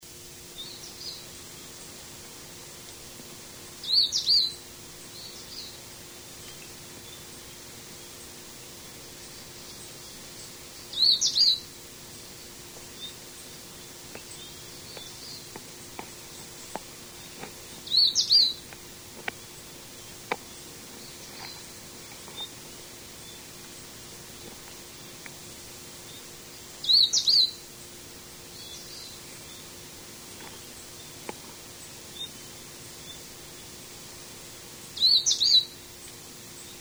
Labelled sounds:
Bolivian Brushfinch (Atlapetes rufinucha)
- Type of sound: song
- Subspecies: rufinucha
- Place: Cochabamba: Tambo Pata (Incachaca), Bolivia
- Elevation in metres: 2900
- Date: 1984-01-08